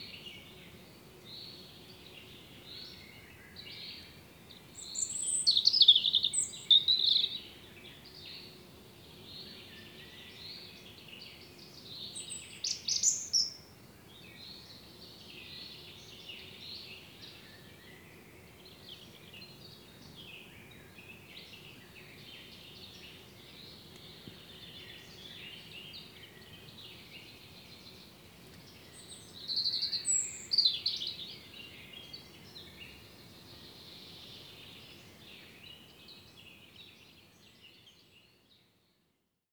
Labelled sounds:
European Robin (Erithacus rubecula)
- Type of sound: song